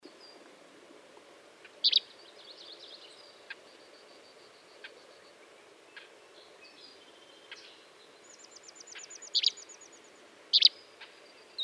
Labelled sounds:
American Grey Flycatcher (Empidonax wrightii)
- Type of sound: song
- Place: ONeil Rd creek with pond, Elko County, Nevada, United States
- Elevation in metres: 1900
- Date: 2019-06-13 07:08